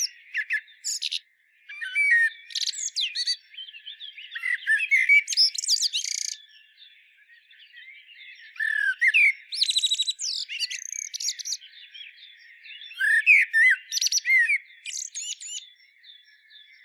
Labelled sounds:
Common Blackbird (Turdus merula)
- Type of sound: song